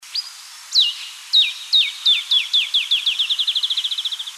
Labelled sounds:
Olive Sparrow (Arremonops rufivirgatus)
- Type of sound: song
- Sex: male
- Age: adult
- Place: Mérida, Mérida Municipality, Yucatán, Mexico
- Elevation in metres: 10
- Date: 2017-02-13 07:15
- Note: Grabadora TASCAM DR-40, individuo a 10m sobre ramas estrato medio arbusto. Yucatan, Merida, Heroes fraccionamiento, relicto vegetacion calle 117. Archivo corte de biblioteca personal RON170009, individuo HER02. archivo normalizado -6dB, filtro pase alto y bajo